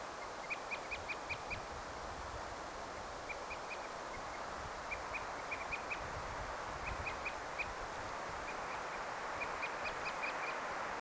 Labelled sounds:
Red Crossbill (Loxia curvirostra)
- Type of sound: call
- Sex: female, male
- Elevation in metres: 1700
- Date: 2017-03-10 15:33